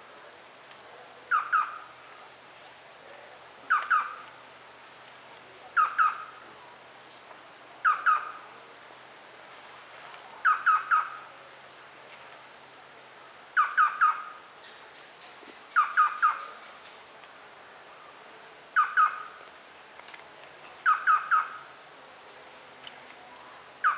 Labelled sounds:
Orange-breasted Trogon (Harpactes oreskios)
- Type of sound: call